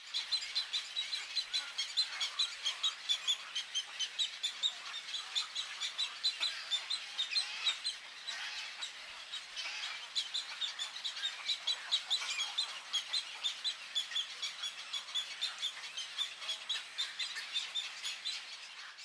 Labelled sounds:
Western Cattle Egret (Bubulcus ibis)
- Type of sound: begging call
- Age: juvenile
- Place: Parc forestier de Hann, Dakar, Senegal
- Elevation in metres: 10
- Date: 2016-08-27 09:30
- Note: A few juvs. begging in a large mixed colony (Cattle Egret, Little Egret, Western Reef Heron, Long-tailed Cormorant)